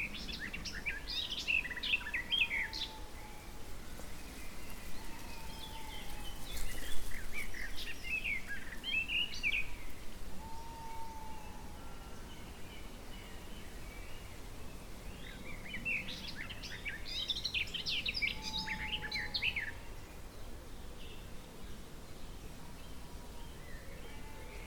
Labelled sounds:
Garden Warbler (Sylvia borin)
- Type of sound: song